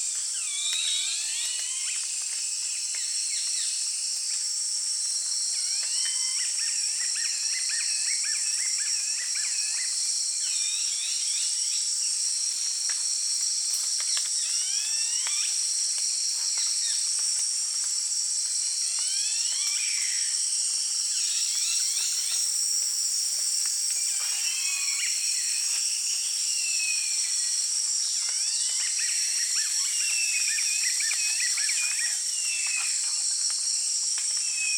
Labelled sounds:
Strong-billed Woodcreeper (Xiphocolaptes promeropirhynchus)